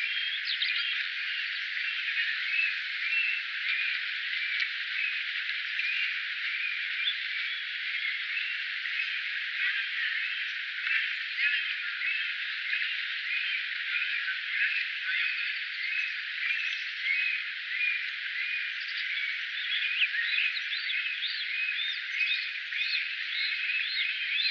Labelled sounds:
Black Stork (Ciconia nigra)